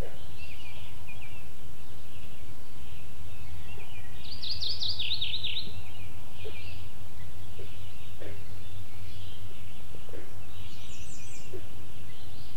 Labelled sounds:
Mourning Warbler (Geothlypis philadelphia)
- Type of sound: song